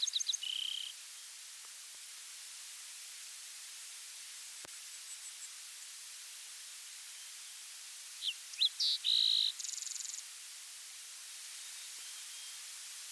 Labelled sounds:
Green-tailed Towhee (Pipilo chlorurus)
- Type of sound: song